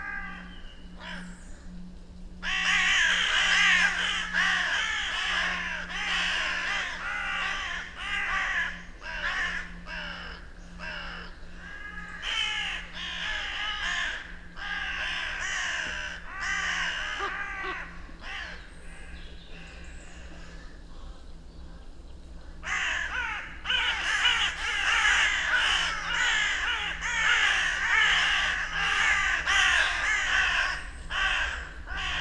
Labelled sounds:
Carrion Crow (Corvus corone)